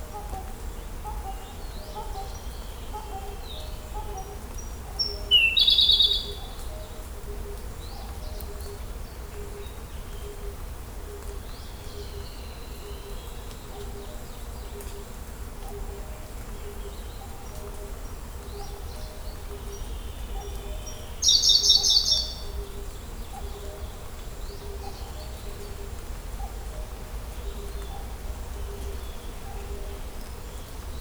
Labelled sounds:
Siberian Blue Robin (Larvivora cyane)
- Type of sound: song